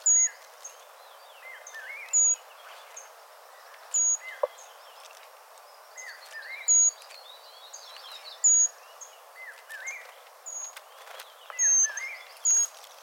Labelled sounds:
Bar-tailed Treecreeper (Certhia himalayana)
- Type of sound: call